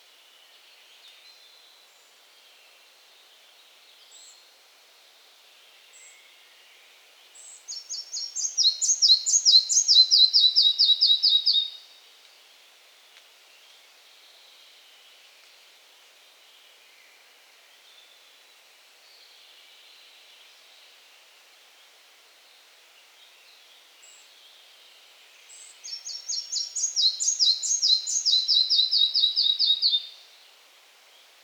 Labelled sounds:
Red-breasted Flycatcher (Ficedula parva)
- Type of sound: song